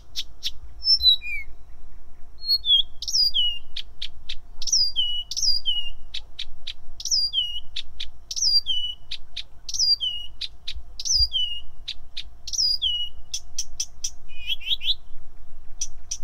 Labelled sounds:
Blyth's Reed Warbler (Acrocephalus dumetorum)